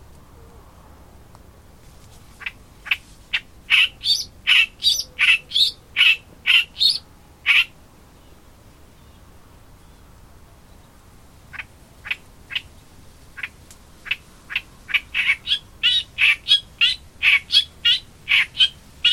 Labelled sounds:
Clamorous Reed Warbler (Acrocephalus stentoreus)
- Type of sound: song